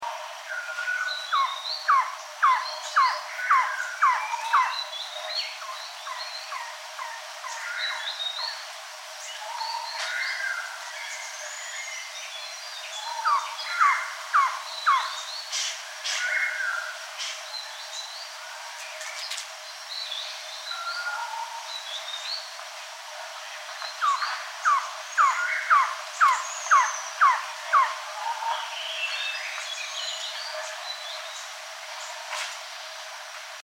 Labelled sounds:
Red-headed Trogon (Harpactes erythrocephalus)
- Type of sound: song
- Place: Khao Yai NP, Thailand
- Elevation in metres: 750
- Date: 2019-01-21 11:00